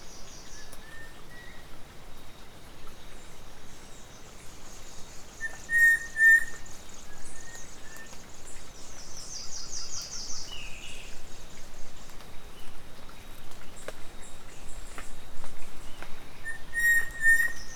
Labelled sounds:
Yellow-breasted Antpitta (Grallaria flavotincta)
- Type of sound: song